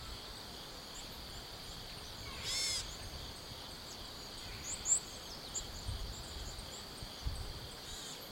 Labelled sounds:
Varied Tit (Sittiparus varius)
- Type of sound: call
- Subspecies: varius
- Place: Seosan-si, Chungcheongnam-do, South Korea
- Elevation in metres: 100
- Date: 2014-09-07 07:30